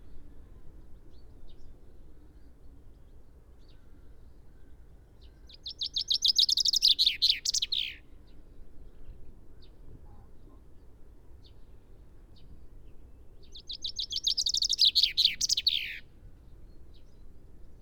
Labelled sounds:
Common Chaffinch (Fringilla coelebs)
- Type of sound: song